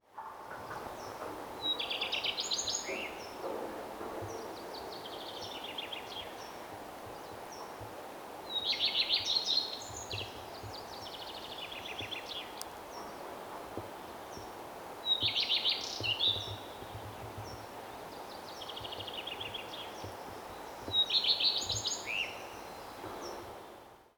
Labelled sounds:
Common Redstart (Phoenicurus phoenicurus)
- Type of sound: song
- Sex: male
- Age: adult
- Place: Kuusamo, Koillismaa, Northern Ostrobothnia, Finland
- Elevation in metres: 260
- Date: 2023-06-13 10:00
- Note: Windy conditions, hpf